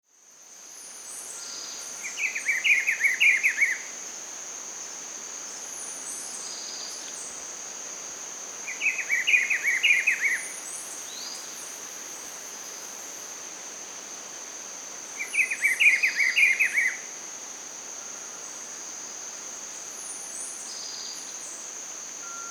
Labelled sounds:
Rufous-browed Peppershrike (Cyclarhis gujanensis)
- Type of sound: song
- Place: Mont Itoupé, French Guiana
- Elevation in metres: 750
- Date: 2010-10-04